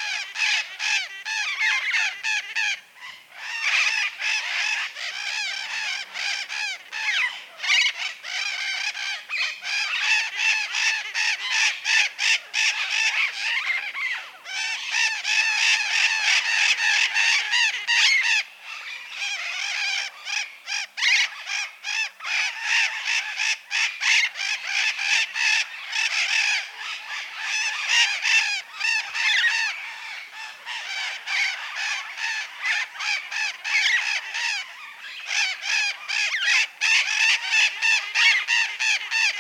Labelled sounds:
Slender-billed Parakeet (Enicognathus leptorhynchus)